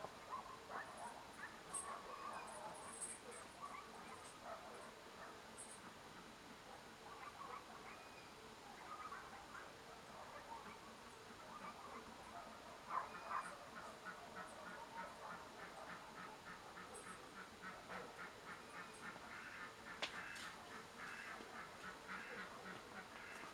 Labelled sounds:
Long-eared Owl (Asio otus)
- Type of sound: call